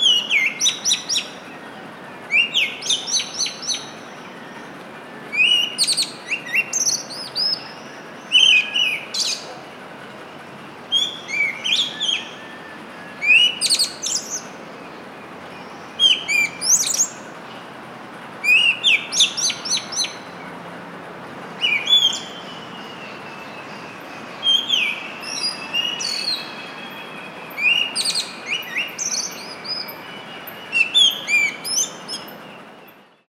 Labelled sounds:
Great Thrush (Turdus fuscater)
- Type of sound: song